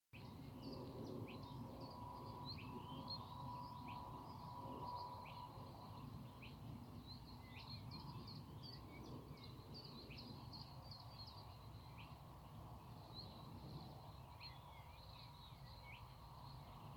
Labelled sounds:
Spotted Crake (Porzana porzana)
- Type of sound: song
- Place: NSG Ampermoos (near Inning am Ammersee), Upper Bavaria, Bavaria, Germany
- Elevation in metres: 550
- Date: 2023-05-20 07:00